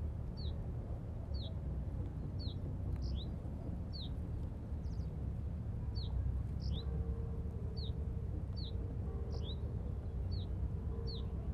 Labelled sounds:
Common Reed Bunting (Emberiza schoeniclus)
- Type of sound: song
- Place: Mykolaiv, Mykolaivs'kyi district, Lviv Oblast, Ukraine
- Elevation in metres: 280
- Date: 2023-04-18 14:30